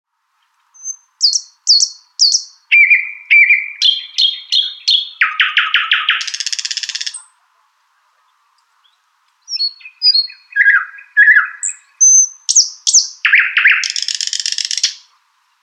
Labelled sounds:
Thrush Nightingale (Luscinia luscinia)
- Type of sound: song
- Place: Poland Gmina Jaktorów (near Jaktorów), powiat grodziski, Mazowieckie, Poland
- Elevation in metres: 110
- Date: 2022-05-04 23:30